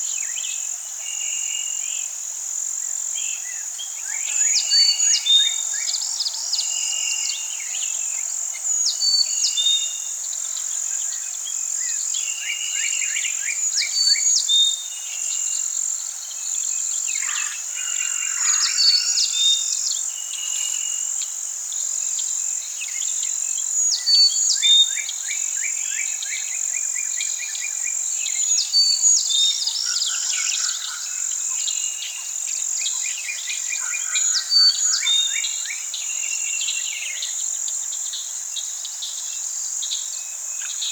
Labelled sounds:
Carolina Chickadee (Poecile carolinensis)
- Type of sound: song